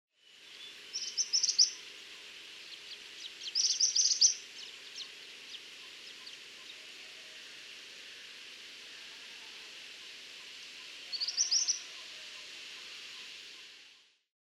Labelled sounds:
Bar-winged Flycatcher-shrike (Hemipus picatus)
- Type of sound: call
- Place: Pattipola area, Sri Lanka
- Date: 2016-03-24 11:30